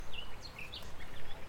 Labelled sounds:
Common Nightingale (Luscinia megarhynchos)
- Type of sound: song
- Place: Baix Camp (near Cambrils), Tarragona, Catalunya, Spain
- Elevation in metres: 0
- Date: 2020-06-07 09:00